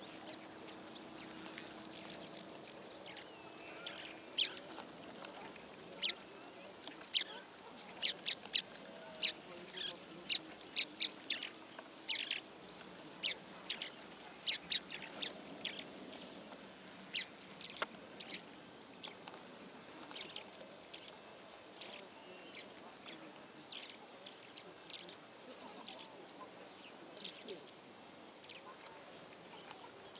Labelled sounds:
Blyth's Pipit (Anthus godlewskii)
- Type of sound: flight call, nocturnal flight call
- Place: Ögiy, Ulziit, Arkhangai, Mongolia
- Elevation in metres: 1300
- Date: 2022-09-09 06:00